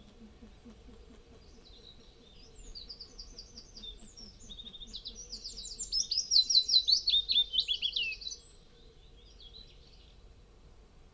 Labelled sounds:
Willow Warbler (Phylloscopus trochilus)
- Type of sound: song